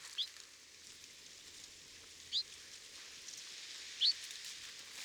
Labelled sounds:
Pallas's Reed Bunting (Emberiza pallasi)
- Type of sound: flight call
- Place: Argalant, Töv, Mongolia
- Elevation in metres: 1200
- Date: 2022-09-10 08:00